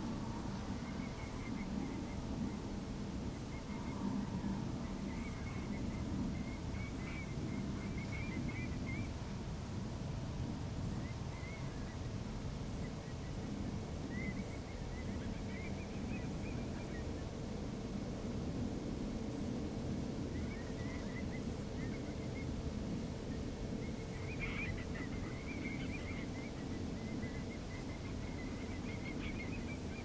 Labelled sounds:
Eurasian Whimbrel (Numenius phaeopus)
- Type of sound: nocturnal flight call